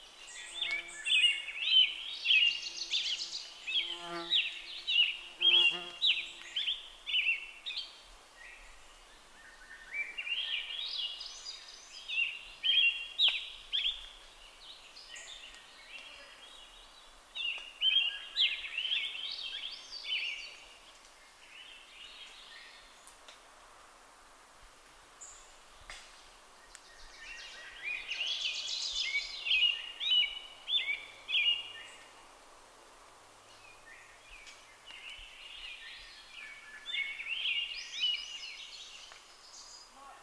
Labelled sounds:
American Robin (Turdus migratorius)
- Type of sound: song
- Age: adult
- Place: Quilcene, Jefferson County, Washington, United States
- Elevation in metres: 100
- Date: 2020-07-01 19:16
- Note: habitat mixed coniferous and deciduous forest. Bird singing back and forth with another robin in the distance. Swainson's thrush songs fairly loud in the recording as well